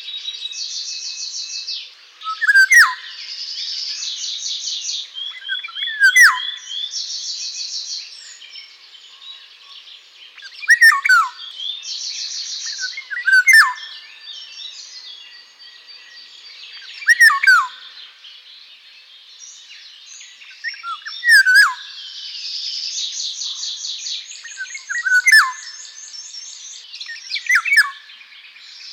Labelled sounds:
Eurasian Golden Oriole (Oriolus oriolus)
- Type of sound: song